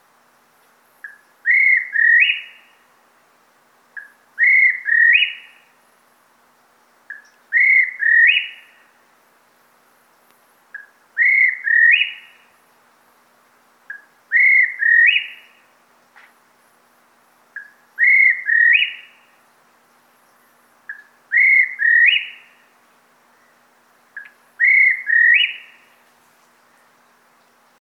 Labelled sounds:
Dusky Nightjar (Antrostomus saturatus)
- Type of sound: song